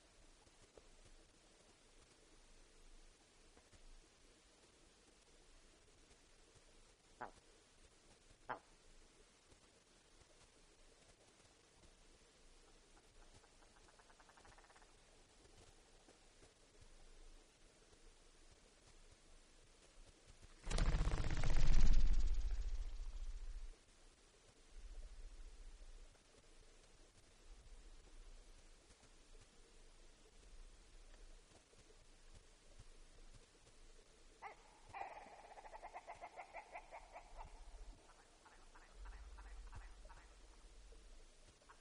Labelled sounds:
Willow Ptarmigan (Lagopus lagopus)
- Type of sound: call